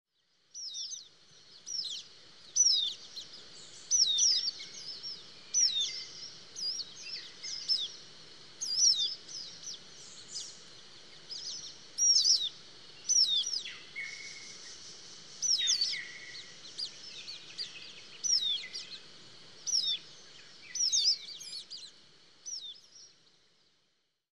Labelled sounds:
Fiji White-eye (Zosterops explorator)
- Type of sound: call
- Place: Abaca, Waterfall Track, Koroyanitu Heritage Park, Viti Levu, Fiji
- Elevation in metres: 600
- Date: 2012-06-05 08:51
- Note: Calls of a flock foraging. Recording equipment: Telinga Pro 7 stereo dat mic, sound devices 702